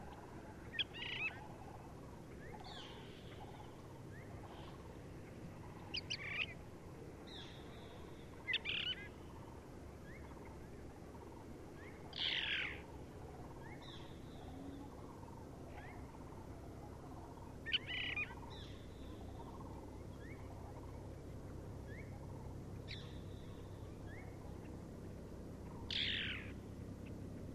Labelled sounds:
Phainopepla (Phainopepla nitens)
- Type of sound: call, song
- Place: Cibola, Arizona, United States
- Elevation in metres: 75
- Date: 2008-01-09 06:00